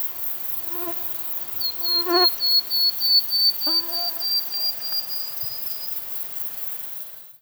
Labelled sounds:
Eastern Ground Parrot (Pezoporus wallicus)
- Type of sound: call
- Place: Barren Grounds Nature Reserve, New South Wales, Australia
- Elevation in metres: 600
- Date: 2024-01-10 20:30
- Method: in the hand
- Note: Hanging swamp plateau. After sunset